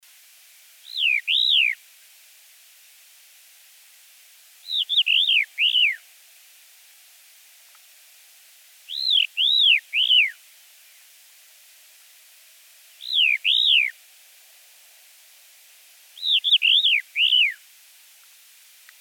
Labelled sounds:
Karoo Long-billed Lark (Certhilauda subcoronata)
- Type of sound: song
- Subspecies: subcoronata
- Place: c12km from Brandvlei on R357, Namaqualand, Namakwa, Northern Cape, South Africa
- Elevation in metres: 900
- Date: 2019-10-24 06:19